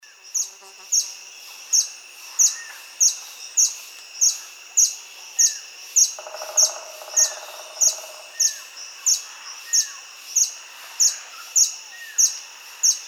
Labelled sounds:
White-bearded Hermit (Phaethornis hispidus)
- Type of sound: song
- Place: Portillo, S of Iberia, Madre de Dios, Peru
- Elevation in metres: 300
- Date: 2011-11-17 06:15